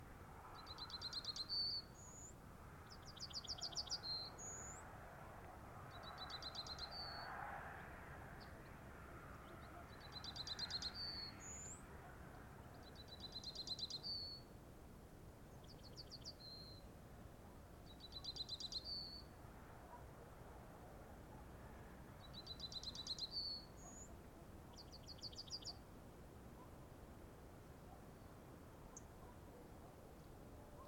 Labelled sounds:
Yellowhammer (Emberiza citrinella)
- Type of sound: song
- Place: Sobibór Forest, Włodawa, włodawski, lubelskie, Poland
- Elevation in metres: 170
- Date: 2022-02-22 07:15
- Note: edge of forest and meadow